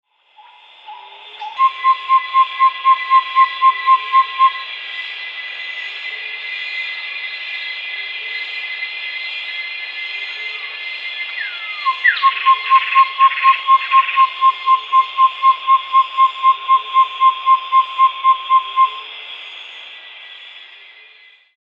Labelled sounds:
Black-throated Babbler (Stachyris nigricollis)
- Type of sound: call
- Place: Bala, Thailand
- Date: 2003-07-25
- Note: variable in length